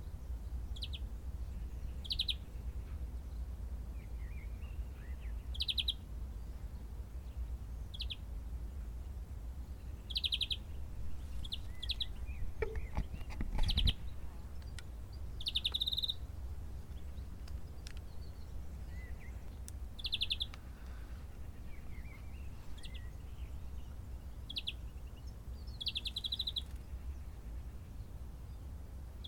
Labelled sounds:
European Greenfinch (Chloris chloris)
- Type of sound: song